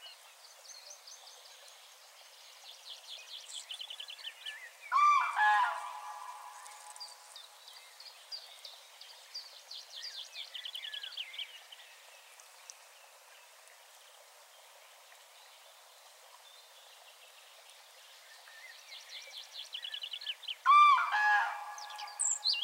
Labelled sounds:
Common Crane (Grus grus)
- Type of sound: call